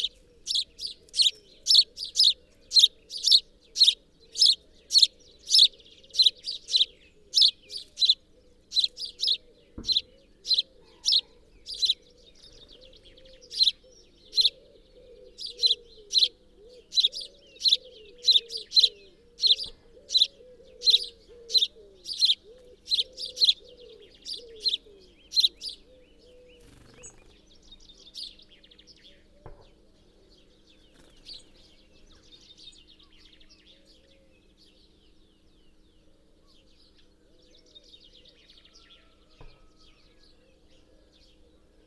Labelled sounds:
House Sparrow (Passer domesticus)
- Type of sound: call